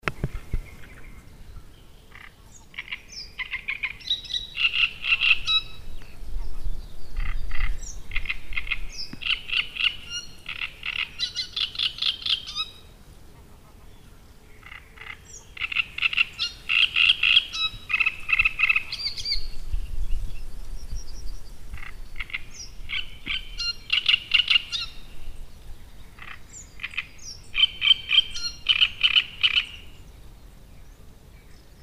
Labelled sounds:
Great Reed Warbler (Acrocephalus arundinaceus)
- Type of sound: song
- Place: Märkisch-Oderland (near Letschin), Brandenburg, Germany
- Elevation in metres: 10
- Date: 2013-05-02 13:30